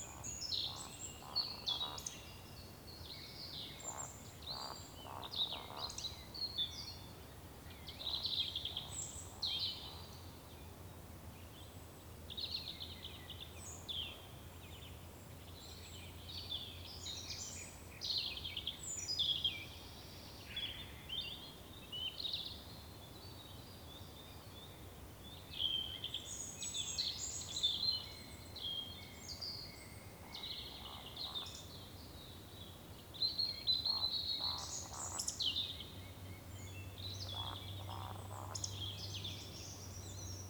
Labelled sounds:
Eurasian Woodcock (Scolopax rusticola)
- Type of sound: song